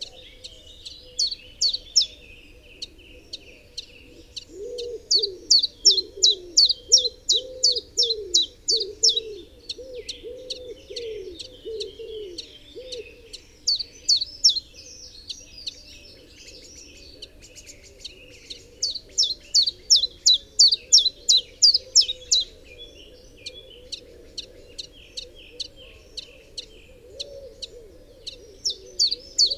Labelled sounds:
Common Chiffchaff (Phylloscopus collybita)
- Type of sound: song